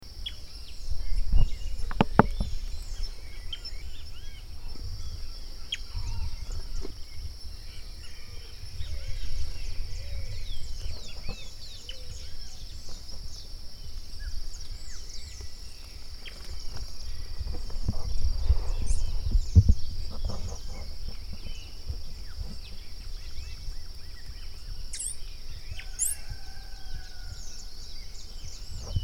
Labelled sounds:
Small-billed Elaenia (Elaenia parvirostris)
- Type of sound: song
- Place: Forestal Belga (Cruce Caballero), San Pedro, Misiones, Argentina
- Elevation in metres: 420
- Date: 2019-10-21 10:00